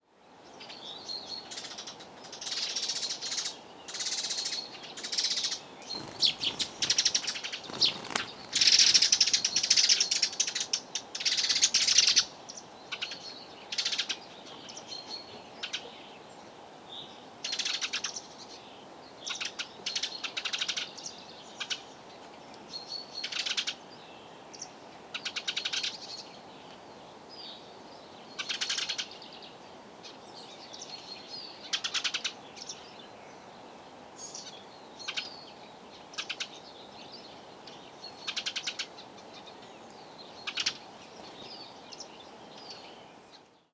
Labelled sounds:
Eurasian Tree Sparrow (Passer montanus)
- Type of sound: call
- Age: adult
- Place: Tori, Tori Parish, Pärnu maakond, Estonia
- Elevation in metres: 20
- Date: 2023-06-25 06:00
- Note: Rattles from a flock. Hpf